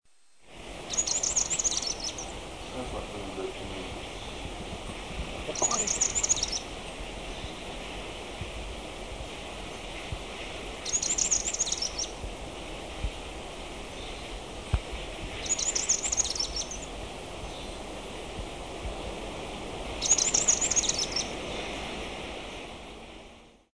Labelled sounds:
Cinnamon-bellied Flowerpiercer (Diglossa baritula)
- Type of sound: song
- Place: La Tigra National Park, Honduras
- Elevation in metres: 1500
- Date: 2003-08-15 10:00